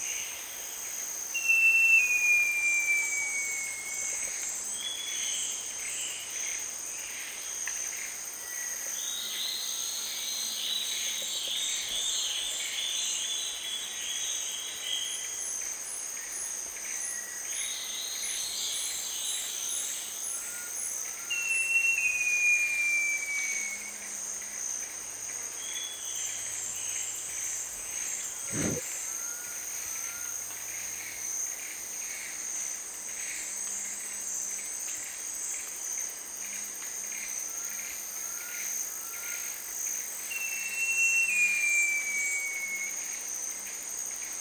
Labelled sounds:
Great Jacamar (Jacamerops aureus)
- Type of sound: call